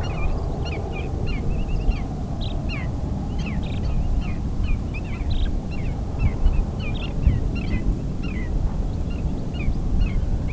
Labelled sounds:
Black-winged Stilt (Himantopus himantopus)